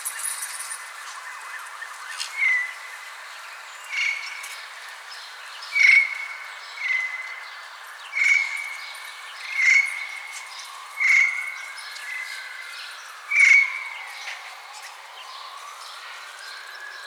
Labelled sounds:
Eurasian Jay (Garrulus glandarius)